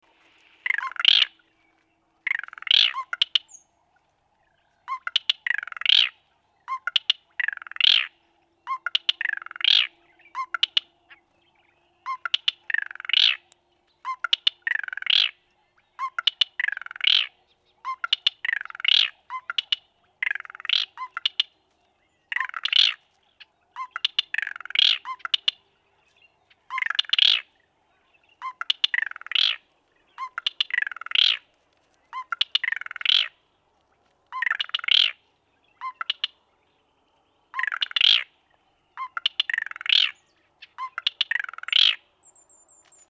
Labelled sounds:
Red-naped Bushshrike (Laniarius ruficeps)
- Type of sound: song
- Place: Yabello - Mega Road, 26 km south of Yabello, Ethiopia
- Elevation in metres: 1500
- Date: 2015-01-07 07:20
- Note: natural vocalization; duet from a pair of birds moving through the tops of large bushes in dense thornscrub